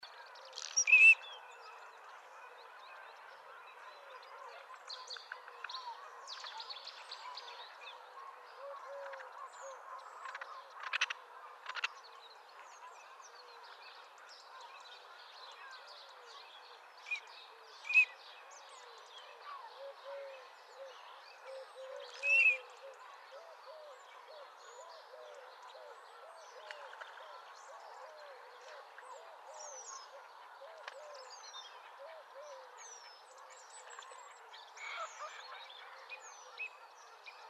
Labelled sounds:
Eurasian Teal (Anas crecca)
- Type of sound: call
- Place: Estany d'Ivars-Vilasana, El Pla d'Urgell, Catalunya, Spain
- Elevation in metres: 240
- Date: 2019-02-23 09:00